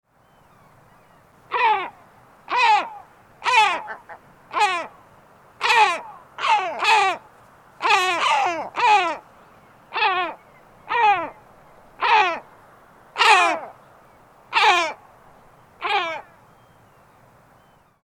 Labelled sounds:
Great Black-backed Gull (Larus marinus)
- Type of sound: call
- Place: Flakstad, Nordland, Norway
- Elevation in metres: 10
- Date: 2018-05-30